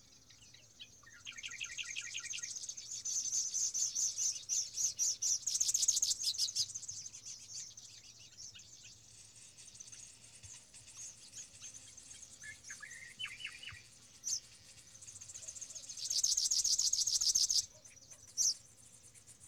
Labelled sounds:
Southern Red Bishop (Euplectes orix)
- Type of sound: song
- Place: Greengrove Nature Reserve, Harare, Zimbabwe
- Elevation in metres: 1500
- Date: 1995-12-29 08:00